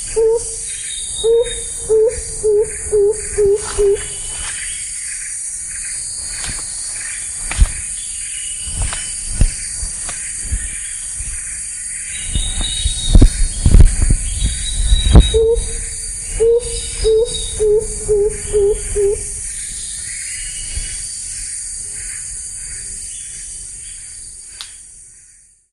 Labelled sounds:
Short-toed Coucal (Centropus rectunguis)
- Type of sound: song